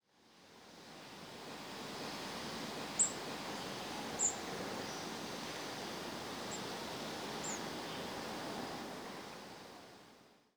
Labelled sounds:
Olive-backed Pipit (Anthus hodgsoni)
- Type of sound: call, flight call
- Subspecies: hodgsoni
- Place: Tianlin Community, Shanghai, China
- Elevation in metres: 10
- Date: 2023-12-08 10:44